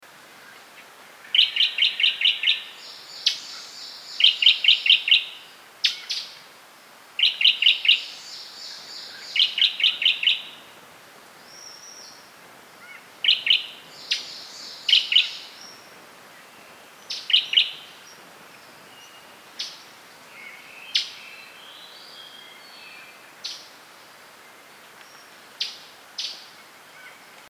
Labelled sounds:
Bar-throated Apalis (Apalis thoracica)
- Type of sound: song
- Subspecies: murina
- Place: Magamba Forest, Mazumbai Forest Reserve, Tanga, Tanzania
- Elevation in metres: 1700
- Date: 2017-10-23 13:43